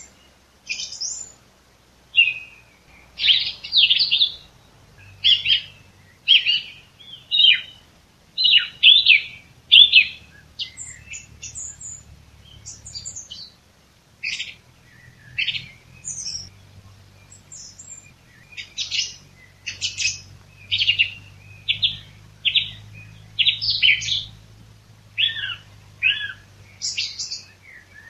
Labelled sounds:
Song Thrush (Turdus philomelos)